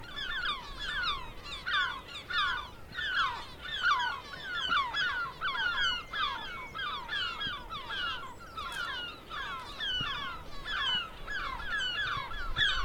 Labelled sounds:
European Herring Gull (Larus argentatus)
- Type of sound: call, flight call
- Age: adult
- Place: Arrondissement de Quimper (near Fouesnant), Finistere, Brittany, France
- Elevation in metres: 20
- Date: 2022-02-23 08:17